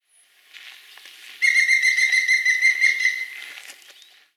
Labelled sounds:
Levaillant's Woodpecker (Picus vaillantii)
- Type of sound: call, song
- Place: Toubkal National Park (near Oukaimeden), Al Haouz, Marrakesh-Tensift-El Haouz, Morocco
- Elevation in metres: 2600
- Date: 2014-03-07 10:30